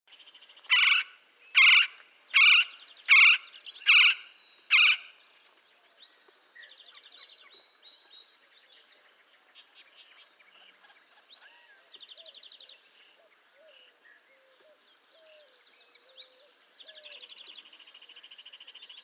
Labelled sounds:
Gila Woodpecker (Melanerpes uropygialis)
- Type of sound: call, drumming, duet
- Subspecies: uropygialis
- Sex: female, male
- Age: adult
- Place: San Bernardino National Wildlife Refuge, Cochise County, Arizona, United States
- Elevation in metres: 1100
- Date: 2019-05-28 07:22
- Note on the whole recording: different from those recorded recently; interval shortened at 0:45, after which one drum, the drumming bird not seen, but believed to be the same Gila Woodpeckers; interval shortened at 0:51 for three more drums and more calls, still not seen drumming